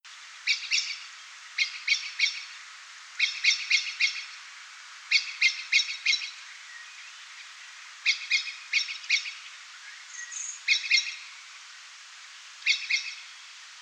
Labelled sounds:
Common Blackbird (Turdus merula)
- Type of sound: alarm call
- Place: Gedser, Danmarksgade, Denmark
- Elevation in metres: 8
- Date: 2009-03-02 07:33